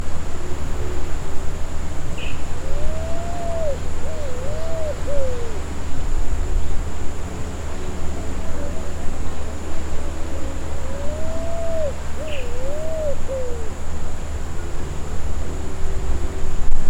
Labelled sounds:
Orange-bellied Fruit Dove (Ptilinopus iozonus)
- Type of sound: call
- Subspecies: finschi
- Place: Kwato waterfront land, Alotau, Papua New Guinea
- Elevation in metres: 10
- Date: 2014-10-25 16:00